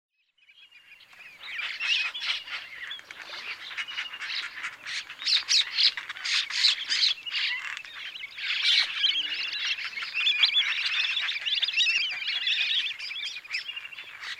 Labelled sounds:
Bank Myna (Acridotheres ginginianus)
- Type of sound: call
- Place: Keoladeo National Park, Bharatpur, Rajasthan, India
- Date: 2019-04-06 10:00